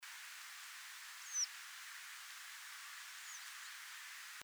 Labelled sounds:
Red-throated Pipit (Anthus cervinus)
- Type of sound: call, flight call, migration, trekroep
- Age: adult
- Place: Zweefvliegveld Maldens Vlak, Heumen, Gelderland, Netherlands
- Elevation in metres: 30
- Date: 2020-10-22 10:05